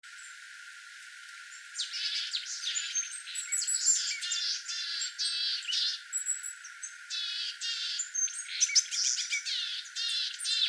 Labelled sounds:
Willow Tit (Poecile montanus)
- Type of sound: call, song
- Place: Cheboksary, gorod Cheboksary, Республика Чувашская - Чувашия, Russian Federation
- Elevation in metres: 190
- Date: 2016-10-05 09:30